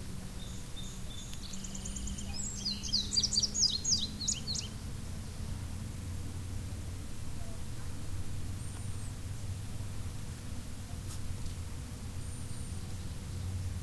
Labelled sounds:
Indigo Bunting (Passerina cyanea)
- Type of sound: song